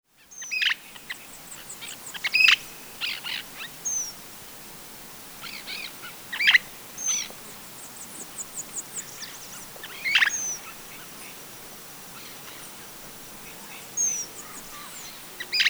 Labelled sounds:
Small-headed Elaenia (Elaenia sordida)
- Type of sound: canto
- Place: Reserva da SAVE, Brazil
- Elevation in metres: 760
- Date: 2018-04-03 07:10